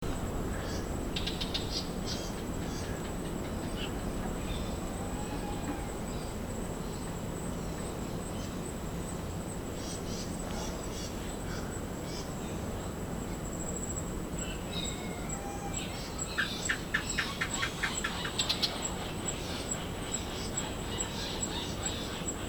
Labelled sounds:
Rimatara Reed Warbler (Acrocephalus rimitarae)
- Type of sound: begging call, call, calls, begging calls
- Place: Amaru, Rimatara, French Polynesia, France
- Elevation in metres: 10
- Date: 2011-02-16 14:00